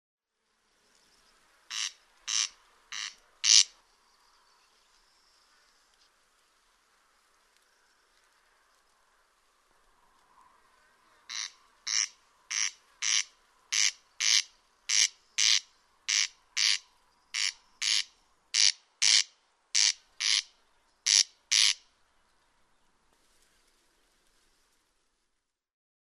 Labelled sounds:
Corn Crake (Crex crex)
- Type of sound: song
- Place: Issyk Kul, Kyrgyzstan
- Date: 2023-05-20 12:00